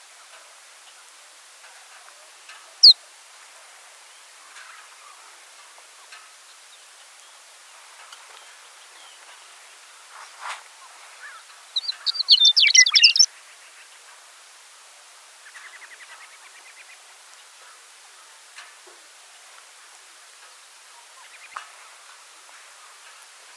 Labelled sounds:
Western Meadowlark (Sturnella neglecta)